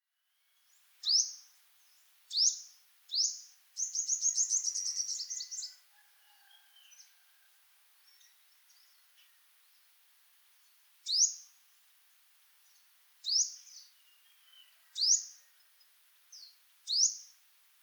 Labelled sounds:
Olive-backed Sunbird (Cinnyris jugularis)
- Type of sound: call, song
- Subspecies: flammaxillaris
- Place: Than Khok Maa, Vientiane Prefecture, Laos
- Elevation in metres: 220
- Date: 2021-01-31 07:30